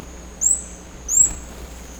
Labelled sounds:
Lafresnaye's Piculet (Picumnus lafresnayi)
- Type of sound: song
- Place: Novo Airão, Amazonas, Brazil
- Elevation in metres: 60
- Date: 2022-10-08 07:00